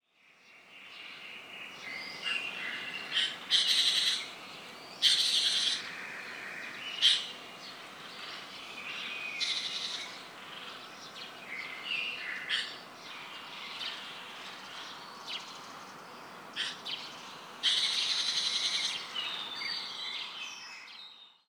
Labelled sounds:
Tiger Shrike (Lanius tigrinus)
- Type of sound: call
- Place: Tianlin Community, Shanghai, China
- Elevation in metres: 10
- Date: 2023-05-20 04:52